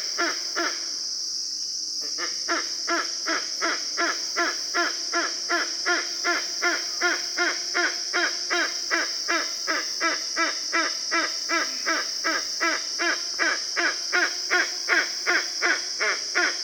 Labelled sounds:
Blyth's Hornbill (Rhyticeros plicatus)
- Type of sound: alarm call